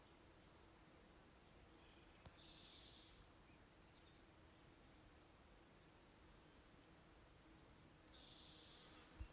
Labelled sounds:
Spotted Towhee (Pipilo maculatus)
- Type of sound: song
- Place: Bishop, Mono County, California, United States
- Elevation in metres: 2300
- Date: 2020-07-06 07:30
- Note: Heard in a birch forest at Wildrose Canyon